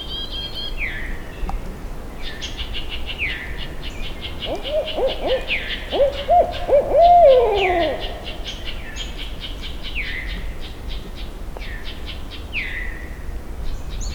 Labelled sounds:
Barred Owl (Strix varia)
- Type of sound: call